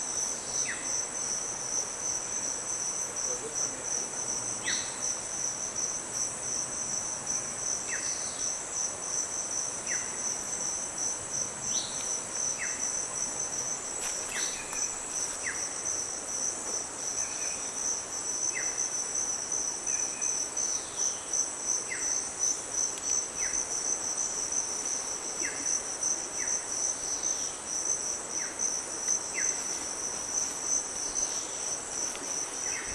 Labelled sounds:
Black-chested Jay (Cyanocorax affinis)
- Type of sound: song
- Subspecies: affinis
- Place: Reserva Natural Cañon del Río Claro “ El Refugio”, Antioquia, Colombia
- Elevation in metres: 440
- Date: 2018-07-24 15:55